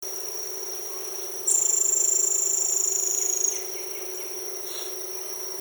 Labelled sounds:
White-wedged Piculet (Picumnus albosquamatus)
- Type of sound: song
- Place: Porto Seguro, Bahia, Brazil
- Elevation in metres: 80
- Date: 2018-04-07 06:30
- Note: FCF2449 - Fonoteca Casa da Floresta